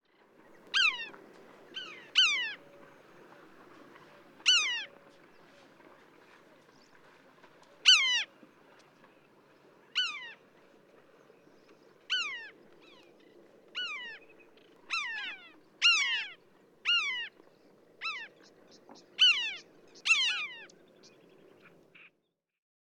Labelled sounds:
River Tern (Sterna aurantia)
- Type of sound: call
- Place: Khijadiya, Jamnagar, Gujarat, India
- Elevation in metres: 10
- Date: 2007-03-03 10:00